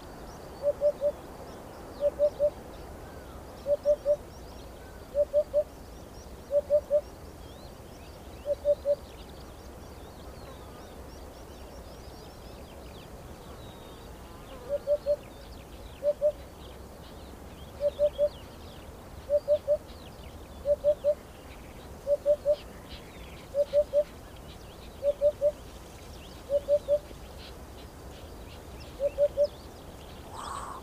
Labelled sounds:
Eurasian Hoopoe (Upupa epops)
- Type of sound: song